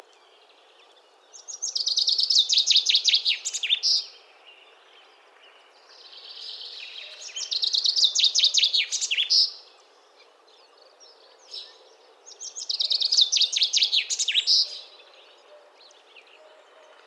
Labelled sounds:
Common Chaffinch (Fringilla coelebs)
- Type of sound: song
- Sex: male
- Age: adult
- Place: Embouchure du Taret - National Nature Reserve Beauguillot (near Sainte-Marie-du-Mont), Manche, Normandy, France
- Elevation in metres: 0
- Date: 2024-03-06 08:34